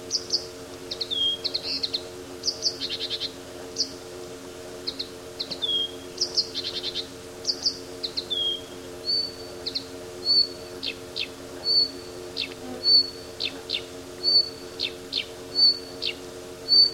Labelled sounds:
Blyth's Reed Warbler (Acrocephalus dumetorum)
- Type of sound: song